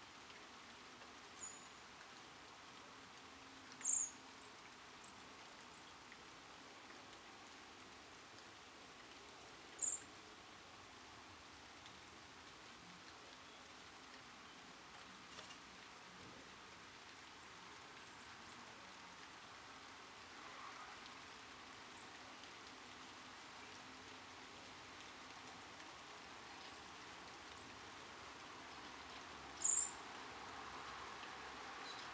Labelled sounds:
Common Blackbird (Turdus merula)
- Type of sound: call